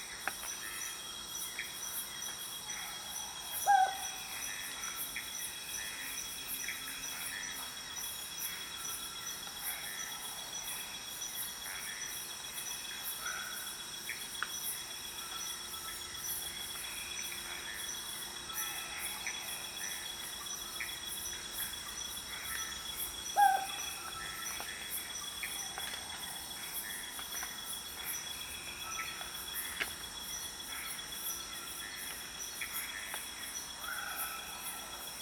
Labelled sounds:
Collared Scops Owl (Otus lettia)
- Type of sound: song